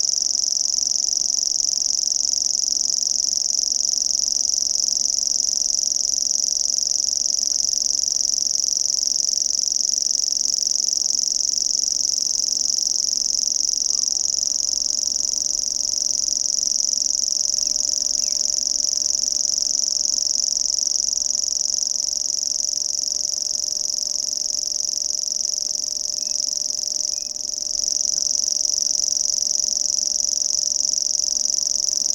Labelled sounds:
Common Grasshopper Warbler (Locustella naevia)
- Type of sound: song